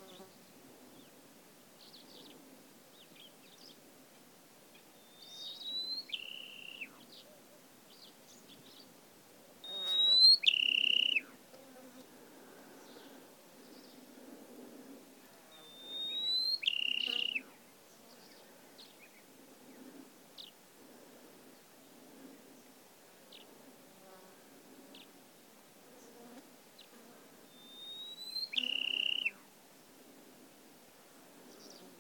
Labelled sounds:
African Rock Pipit (Anthus crenatus)
- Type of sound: song